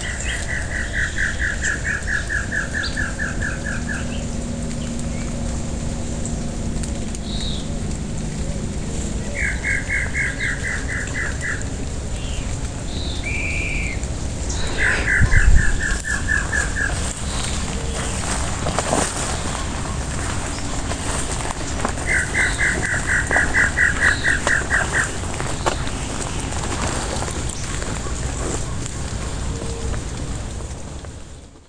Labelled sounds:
Great Antshrike (Taraba major)